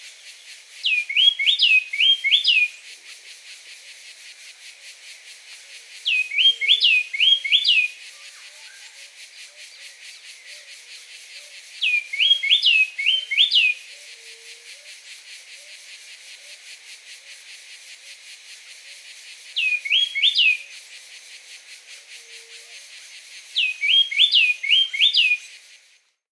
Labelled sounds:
White-breasted Wood Wren (Henicorhina leucosticta)
- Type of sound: song
- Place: Mana Dulce, Cundinamarca, Colombia
- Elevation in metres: 380
- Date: 2020-04-04 07:00